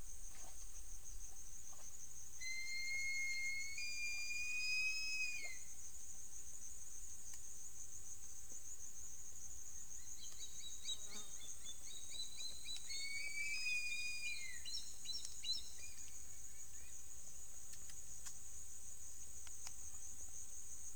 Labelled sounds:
Great Black Hawk (Buteogallus urubitinga)
- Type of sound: call